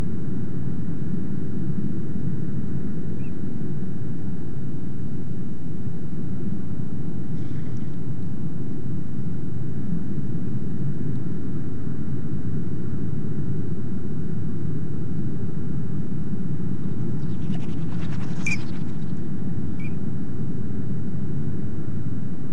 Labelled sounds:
Eurasian Teal (Anas crecca)
- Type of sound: nocturnal flight call
- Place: Tacumshane, Wexford, County Wexford, Ireland
- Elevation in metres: 0
- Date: 2022-02-24 5:00